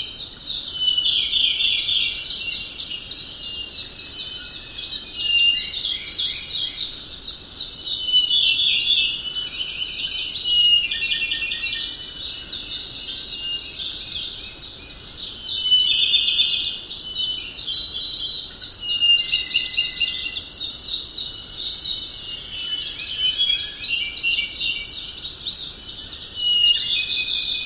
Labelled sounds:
Ryukyu Robin (Larvivora komadori)